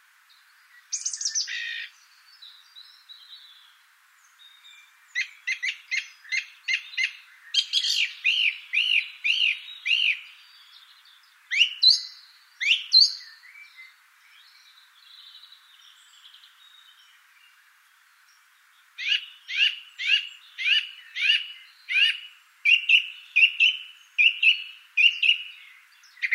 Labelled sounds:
Song Thrush (Turdus philomelos)
- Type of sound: song